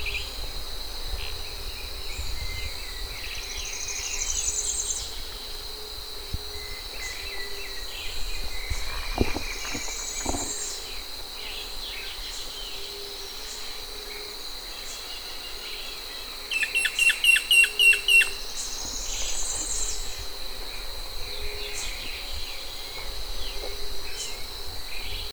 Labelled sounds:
Yellow-browed Woodpecker (Piculus aurulentus)
- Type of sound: song